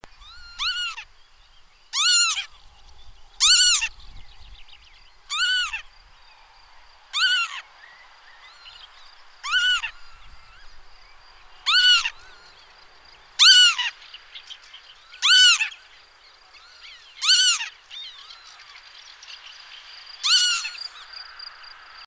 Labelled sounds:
Northern Lapwing (Vanellus vanellus)
- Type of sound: alarm call, flight call
- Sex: female
- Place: Gmina Somianka (near Popowo Kościelne), Wyszków County, Masovian Voivodeship, Poland
- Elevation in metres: 80
- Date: 2014-05-25 18:55
- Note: In the presence of pull